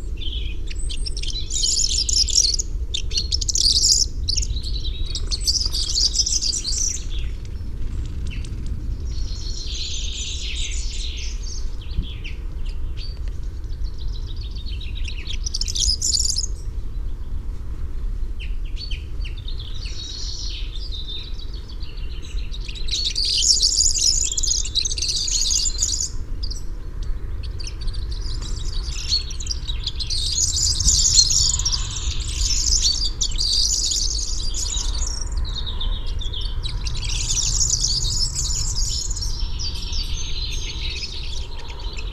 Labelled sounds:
Corn Bunting (Emberiza calandra)